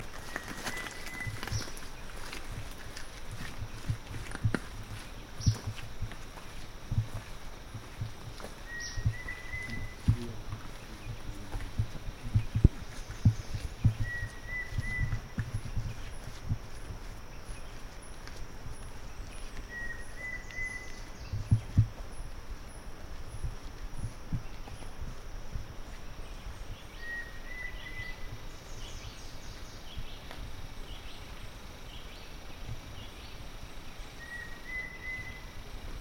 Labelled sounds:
White-bellied Antpitta (Grallaria hypoleuca)
- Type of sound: song
- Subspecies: castanea
- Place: Reserva Forestal El Zarza, Provincia de Zamora Chinchipe, Ecuador
- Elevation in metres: 1600
- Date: 2020-01-29 09:20